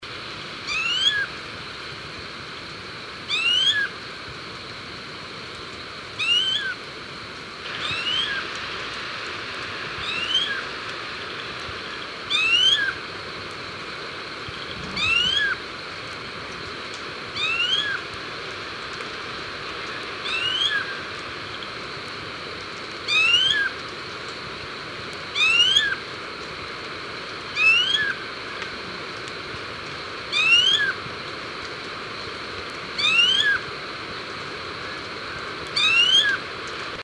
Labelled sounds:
Ecuadorian Thrush (Turdus maculirostris)
- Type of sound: call
- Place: Loja: Celica mts: E Alamor: Tierra Colorada, Ecuador
- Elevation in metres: 1650
- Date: 1991-02-09